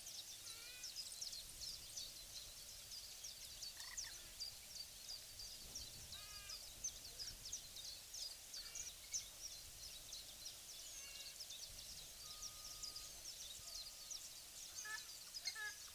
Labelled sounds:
Common Chiffchaff (Phylloscopus collybita)